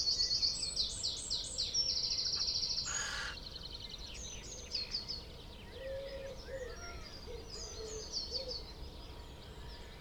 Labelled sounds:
Little Owl (Athene noctua)
- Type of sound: call